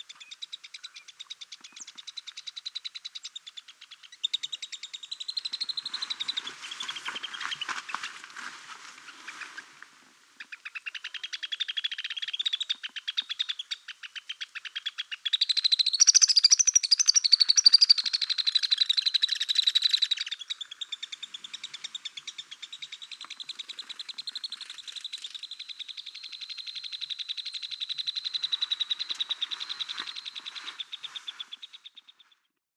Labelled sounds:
Buff-breasted Earthcreeper (Upucerthia validirostris)
- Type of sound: song